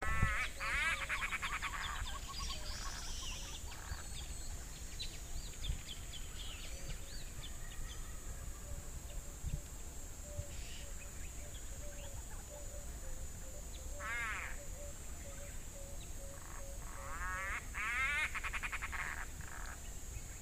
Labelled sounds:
Broad-billed Roller (Eurystomus glaucurus)
- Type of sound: call
- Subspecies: afer
- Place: Monastère Sainte-Croix - Kindia, Guinea
- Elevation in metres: 360
- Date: 2022-04-17 09:30